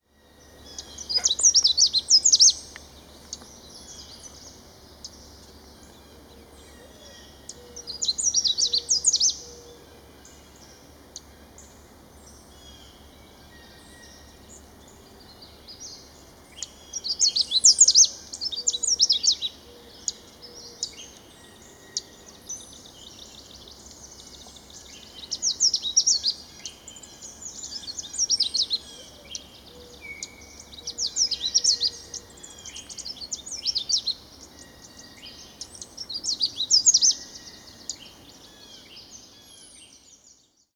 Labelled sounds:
Canada Warbler (Cardellina canadensis)
- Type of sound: call, song
- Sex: male
- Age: adult
- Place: Fulshaw Craeg Preserve, Montgomery County, Pennsylvania, United States
- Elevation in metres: 80
- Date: 2021-05-03 07:53